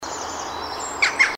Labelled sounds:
Western Jackdaw (Coloeus monedula)
- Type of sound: call
- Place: Champany Inn, Linlithgow, Falkirk, Scotland, United Kingdom
- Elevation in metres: 70
- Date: 2013-05-10 07:00